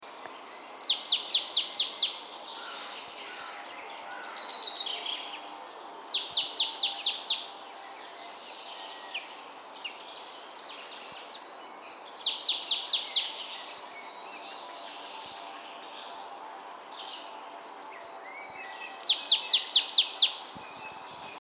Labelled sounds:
Marsh Tit (Poecile palustris)
- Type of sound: song
- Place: Dwingelderveld, Drenthe, Netherlands
- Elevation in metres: 5
- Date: 2009-03-27